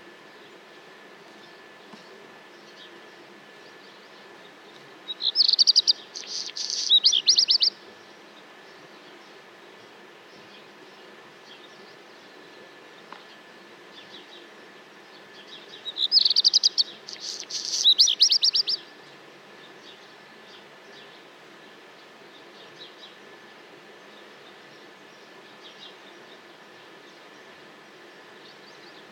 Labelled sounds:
Common Redstart (Phoenicurus phoenicurus)
- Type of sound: song